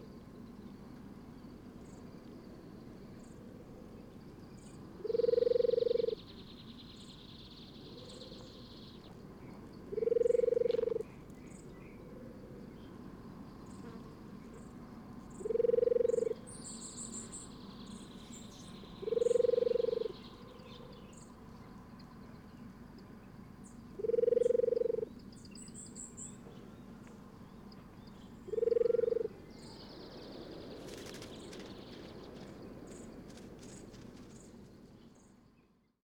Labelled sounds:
Madagascar Hoopoe (Upupa marginata)
- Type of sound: song